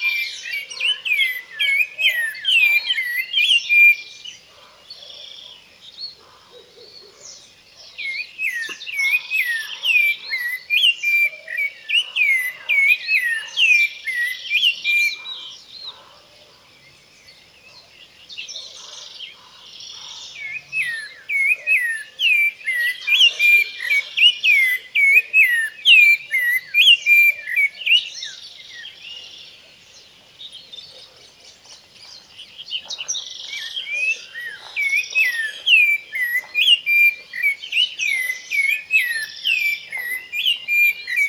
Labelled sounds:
Rufous-bellied Thrush (Turdus rufiventris)
- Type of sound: song